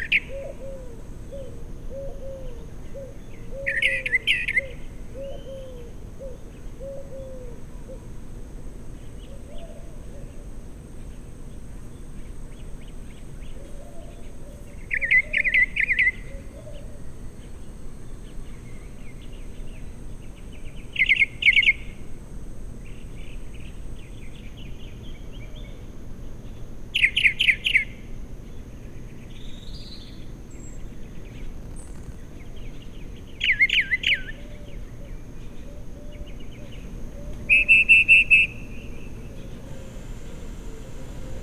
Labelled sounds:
Tropical Mockingbird (Mimus gilvus)
- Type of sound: song